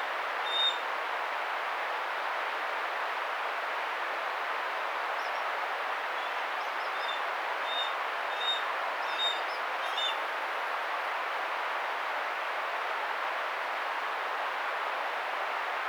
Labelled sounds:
Harris's Hawk (Parabuteo unicinctus)